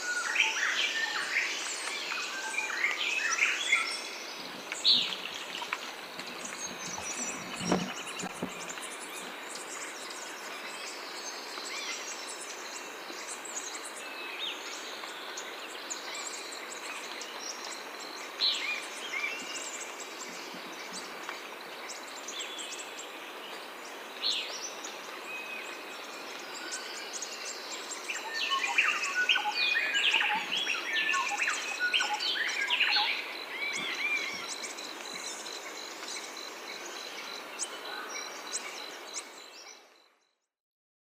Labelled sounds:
Whiskered Wren (Pheugopedius mystacalis)
- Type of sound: song